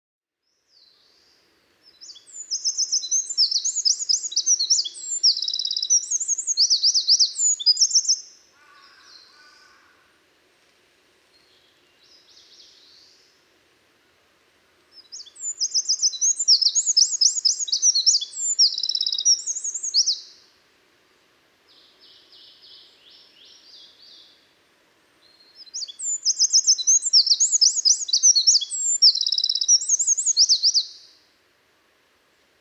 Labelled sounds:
Eurasian Wren (Troglodytes troglodytes)
- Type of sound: song
- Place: Lake Furen area, Hokkaido, Japan
- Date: 2015-06-03 12:00